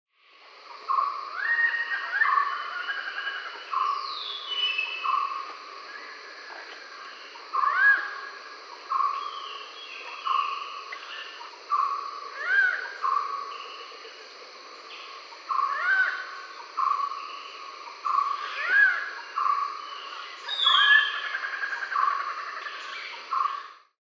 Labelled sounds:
Malabar Grey Hornbill (Ocyceros griseus)
- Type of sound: call
- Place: Periyar Tiger Reserve--Thekkady, Idukki County, Kerala, India
- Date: 2017-04-13 8:00